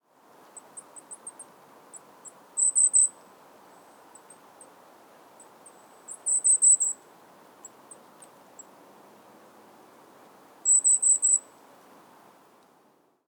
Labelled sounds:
Goldcrest (Regulus regulus)
- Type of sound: call
- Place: Gmina Wyry (near Gostyń), Mikołów County, Silesian Voivodeship, Poland
- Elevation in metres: 260
- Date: 2022-10-30 13:06
- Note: Mostly coniferous forest